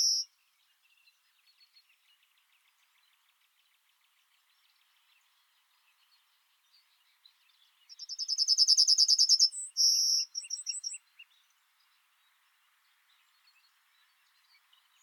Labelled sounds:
Yellowhammer (Emberiza citrinella)
- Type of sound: song